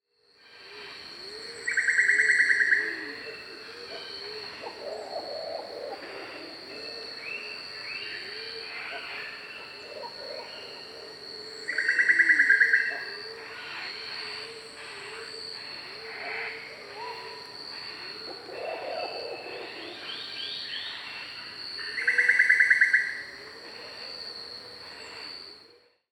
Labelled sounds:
Ashy Woodpecker (Mulleripicus fulvus)
- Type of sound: call
- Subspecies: fulvus
- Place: Sulawesi: Tangkoko lowlands, Indonesia
- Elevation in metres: 30
- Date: 2018-05-04 09:00